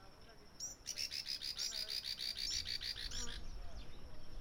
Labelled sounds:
Cardinal Woodpecker (Dendropicos fuscescens)
- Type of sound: call
- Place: Satao Elerai, Kajiado County, Kenya
- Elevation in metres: 1500
- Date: 2017-12-24 17:00